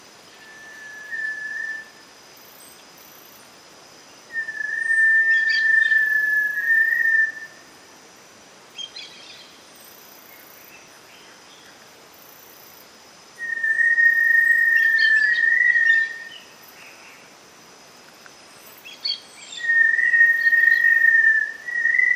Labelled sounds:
Little Tinamou (Crypturellus soui)
- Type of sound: song
- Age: adult
- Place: Parque Estadual Altamiro de Moura Pacheco, Goianápolis, Goiás, Brazil
- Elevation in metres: 800
- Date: 2021-06-15 13:14